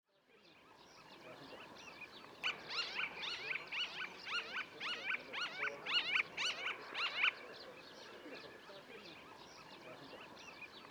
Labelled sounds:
White-tailed Lapwing (Vanellus leucurus)
- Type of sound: call
- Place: Horolazim wetland, Khuzestan Province, Iran
- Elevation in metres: 0
- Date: 2017-04-14 10:09